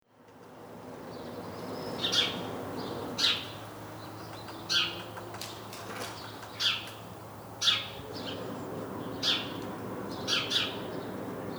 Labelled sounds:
House Sparrow (Passer domesticus)
- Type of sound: call
- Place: Walheim, Baden-Württemberg, Germany
- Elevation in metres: 180
- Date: 2015-10-03